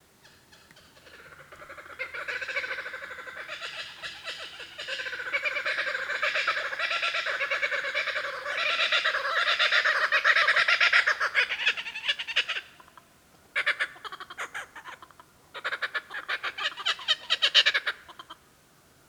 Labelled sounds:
Laughing Kookaburra (Dacelo novaeguineae)
- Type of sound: song
- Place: Mareeba Wetland Reserve, Queensland, Australia
- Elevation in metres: 400
- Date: 2009-09-08 05:30
- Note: pair duet at dawn